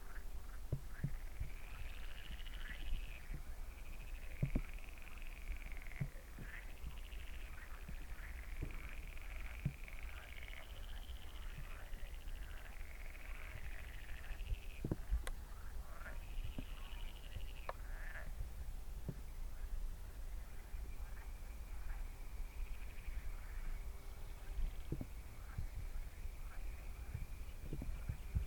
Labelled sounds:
Baillon's Crake (Zapornia pusilla)
- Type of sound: song
- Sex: male
- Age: adult
- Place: Arrondissement d'Abbeville (near Port-le-Grand), Somme, Hauts-de-France, France
- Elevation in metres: 0
- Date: 2021-05-30 02:15